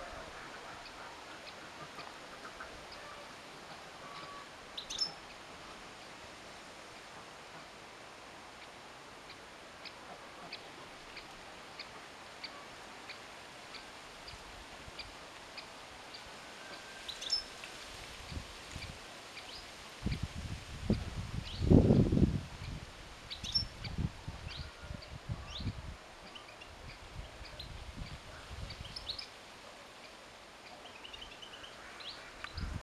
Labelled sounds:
European Goldfinch (Carduelis carduelis)
- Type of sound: call